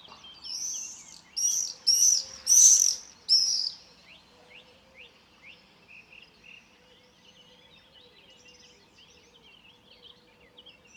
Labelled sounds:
Common Wood Pigeon (Columba palumbus)